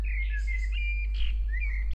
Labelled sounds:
Common Blackbird (Turdus merula)
- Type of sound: song
- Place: Verrone, Biella, Piedmont, Italy
- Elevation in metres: 260
- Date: 2014-05-21 10:30